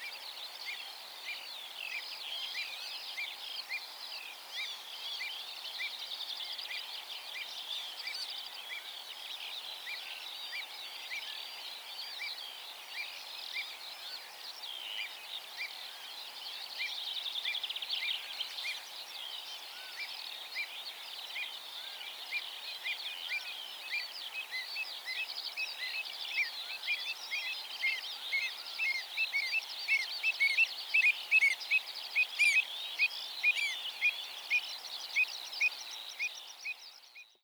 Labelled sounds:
Pied Avocet (Recurvirostra avosetta)
- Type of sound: alarm call